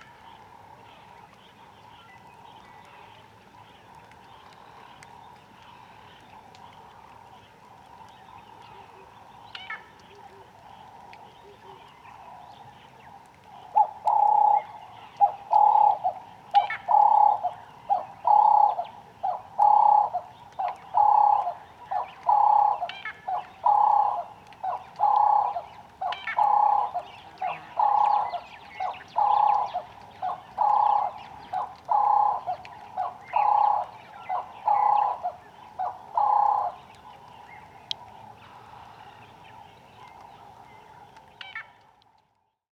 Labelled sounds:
Ring-necked Dove (Streptopelia capicola)
- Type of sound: song